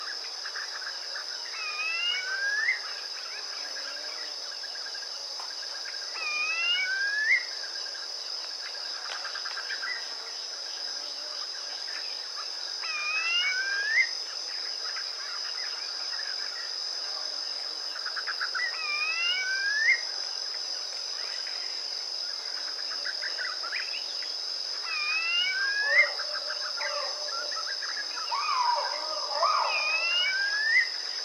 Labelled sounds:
Honeyguide Greenbul (Baeopogon indicator)
- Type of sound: call
- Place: Ngogo Research Camp, Kibale National Park, Kabarole, Western Region, Uganda
- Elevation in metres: 1400
- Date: 2013-03-07 08:00